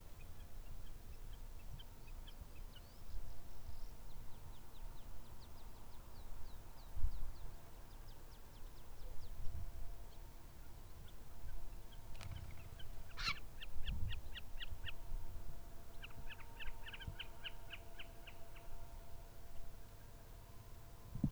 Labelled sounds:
Common Snipe (Gallinago gallinago)
- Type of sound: call, flight call, song
- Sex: male
- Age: adult
- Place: Pau Velho, Praia da Vitória, Azores, Portugal
- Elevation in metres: 440
- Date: 2024-03-01 17:03